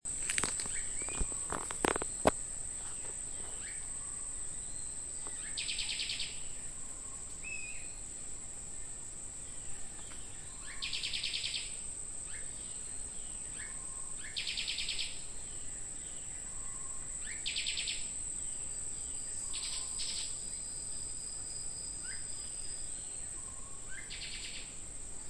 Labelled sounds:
Bluish-slate Antshrike (Thamnomanes schistogynus)
- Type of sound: call
- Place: Boca do Acre, State of Amazonas, Brazil
- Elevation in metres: 180
- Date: 2021-01-21 09:43